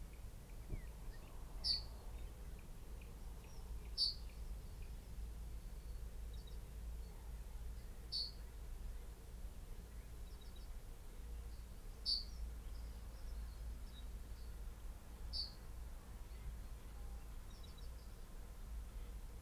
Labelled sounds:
Yellowhammer (Emberiza citrinella)
- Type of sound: call